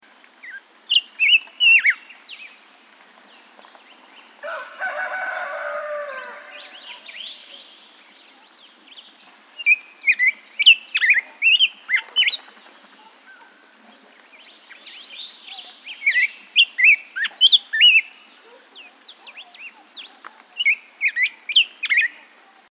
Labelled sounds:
Black-backed Grosbeak (Pheucticus aureoventris)
- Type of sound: song
- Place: Chucho Acha, Peru
- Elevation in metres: 3050
- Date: 2009-11-26 06:20